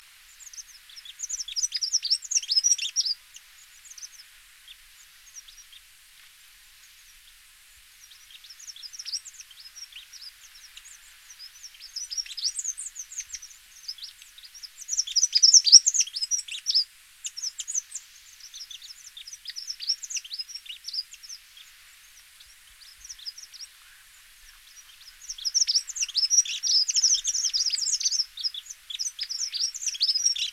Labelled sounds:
Moustached Flowerpiercer (Diglossa mystacalis)
- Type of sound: song
- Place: Manu Andean Slope, Cuzco, Peru
- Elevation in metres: 1000
- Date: 1995-06-27 07:00
- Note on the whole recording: ID certainty 100%. (Archiv. tape 30 side A track 4 seq. B)